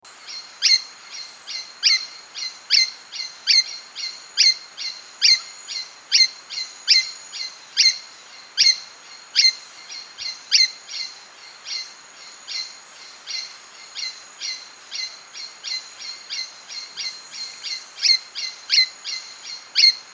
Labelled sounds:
Green Hermit (Phaethornis guy)
- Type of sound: song
- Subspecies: coruscus
- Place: Cerro Pirre (middle), Panama
- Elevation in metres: 600
- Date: 2016-12-15